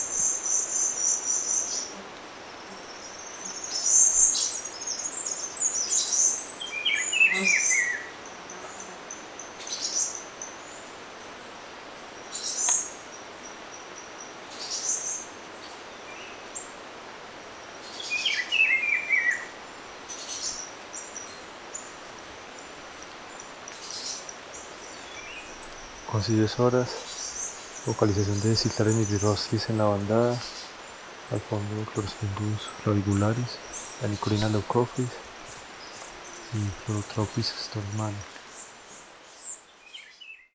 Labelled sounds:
Black-billed Peppershrike (Cyclarhis nigrirostris)
- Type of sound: song